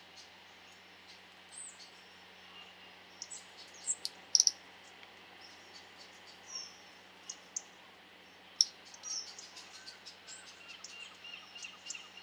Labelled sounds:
Red-breasted Flycatcher (Ficedula parva)
- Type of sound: call